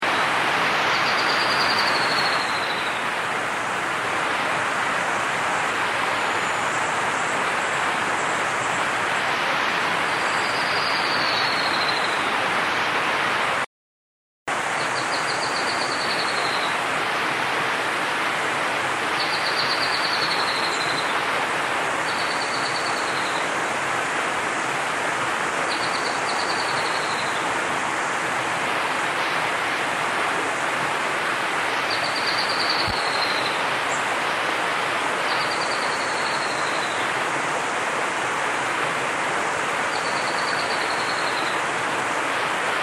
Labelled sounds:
Brownish-headed Antbird (Myrmelastes brunneiceps)
- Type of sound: song
- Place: Serranía Tequeje, La Paz, Bolivia
- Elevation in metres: 350
- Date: 2000-03-31 8:34
- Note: Second part after playback At 500 m, near a fast-flowing stream